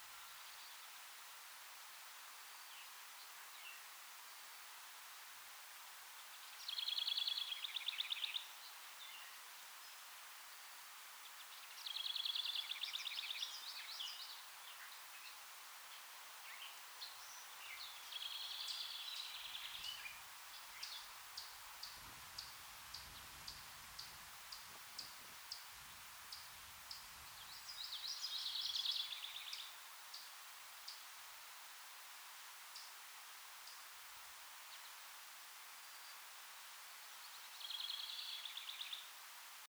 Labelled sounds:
House Wren (Troglodytes aedon)
- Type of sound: song